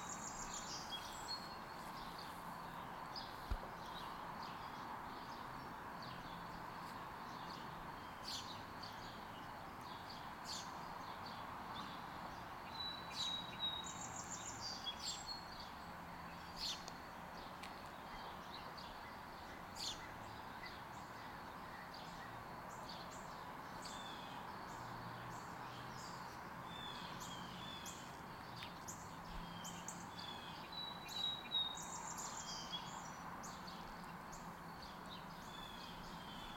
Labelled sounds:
Song Sparrow (Melospiza melodia)
- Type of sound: song